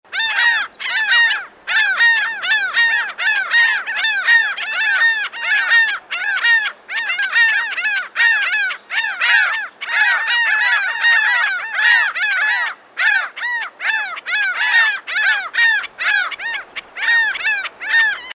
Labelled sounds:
Laughing Gull (Leucophaeus atricilla)
- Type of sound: call
- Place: Cayo Coco, Cuba
- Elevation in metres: 0
- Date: 2015-04-20